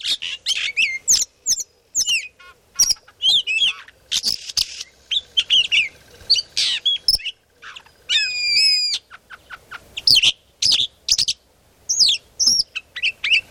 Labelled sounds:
Mocking Cliff Chat (Thamnolaea cinnamomeiventris)
- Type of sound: song